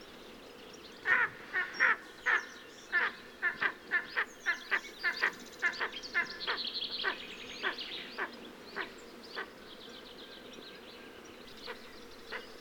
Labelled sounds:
Spanish Imperial Eagle (Aquila adalberti)
- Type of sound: call
- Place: PN de Monfrague, Extremadura, Spain
- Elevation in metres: 280
- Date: 2013-04-04 11:11
- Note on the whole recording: Call of breeding bird